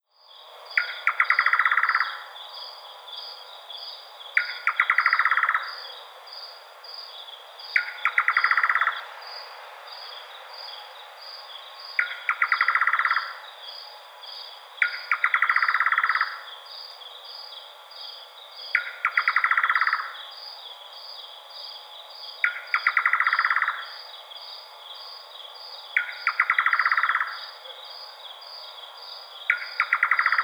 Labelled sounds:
Madagascar Nightjar (Caprimulgus madagascariensis)
- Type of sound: song
- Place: Antsirabe, Vakinankaratra, Antananarivo Province, Madagascar
- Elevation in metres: 1500
- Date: 2014-11-07 01:00
- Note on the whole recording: A singing bird in the roof of the hotel in the city center